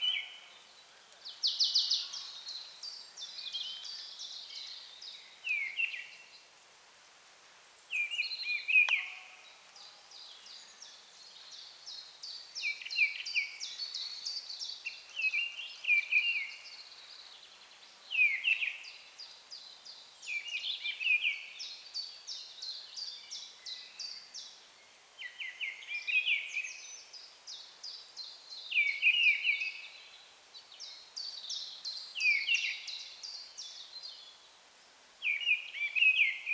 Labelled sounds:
Mistle Thrush (Turdus viscivorus)
- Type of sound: song